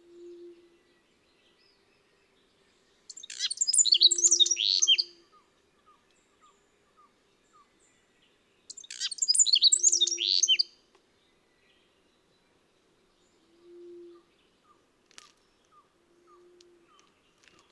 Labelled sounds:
Rufous-browed Wren (Troglodytes rufociliatus)
- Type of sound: song